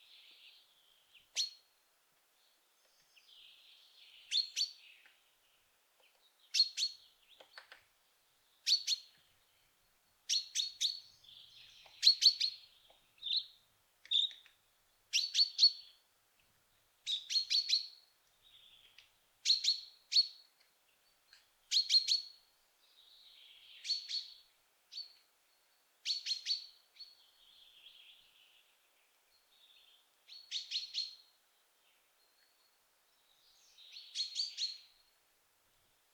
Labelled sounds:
Common Chaffinch (Fringilla coelebs)
- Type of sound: alarm call
- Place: Tarnawa Niżna, Bieszczady Mountains, Poland
- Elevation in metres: 800
- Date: 2020-03-19 7:10